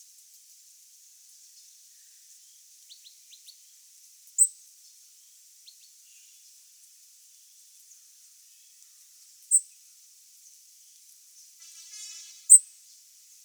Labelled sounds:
Pied Thrush (Geokichla wardii)
- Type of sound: call